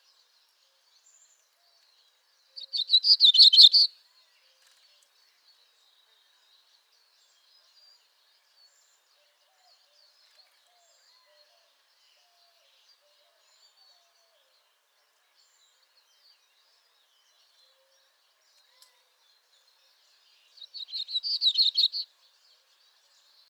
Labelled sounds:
Black-throated Grey Warbler (Setophaga nigrescens)
- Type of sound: song